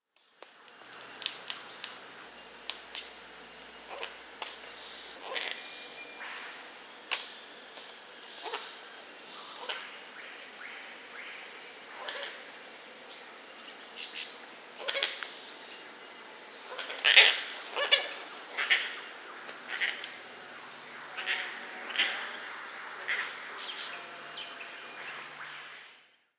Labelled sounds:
Gang-gang Cockatoo (Callocephalon fimbriatum)
- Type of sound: call
- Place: Watagans National Park (near Laguna), New South Wales, Australia
- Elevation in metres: 400
- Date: 2013-07-20 09:30
- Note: Pair feeding and calling softly